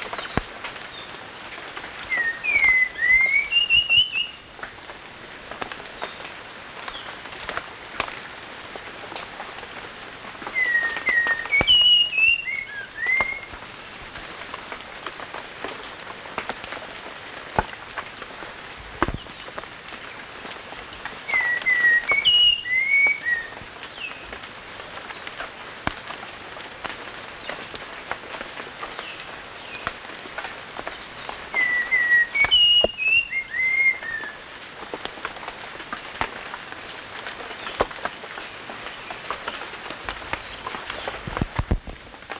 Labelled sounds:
Spot-winged Thrush (Geokichla spiloptera)
- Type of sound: song